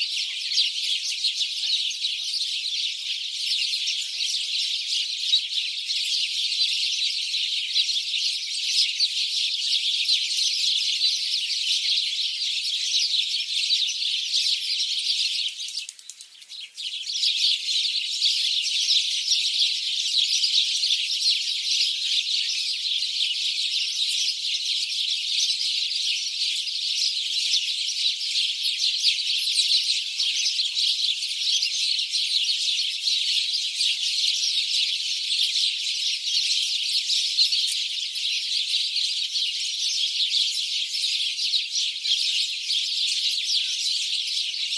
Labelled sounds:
House Sparrow (Passer domesticus)
- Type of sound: song